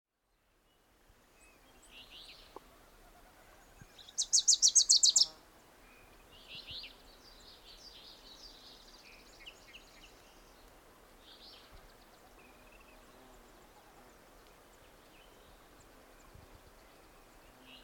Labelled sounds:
Wilson's Warbler (Cardellina pusilla)
- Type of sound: song
- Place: Canoe Reach, Kinbasket Lake, British Columbia, Canada
- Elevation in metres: 750
- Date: 2014-06-03 09:30